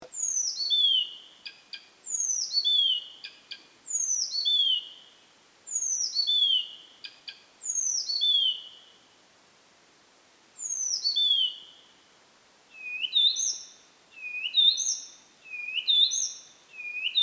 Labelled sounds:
Blyth's Reed Warbler (Acrocephalus dumetorum)
- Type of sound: song
- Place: Mäksa Parish, Tartu County, Estonia
- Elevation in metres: 40
- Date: 2014-06-16 01:30